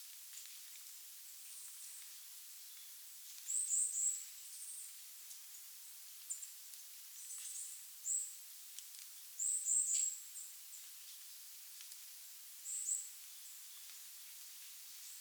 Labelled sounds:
Goldcrest (Regulus regulus)
- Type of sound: song